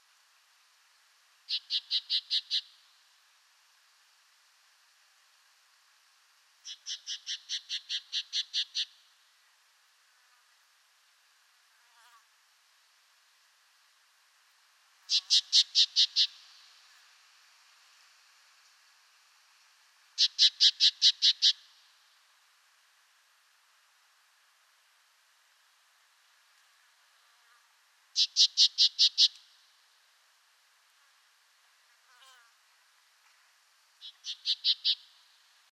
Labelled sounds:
Black-tailed Gnatcatcher (Polioptila melanura)
- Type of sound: song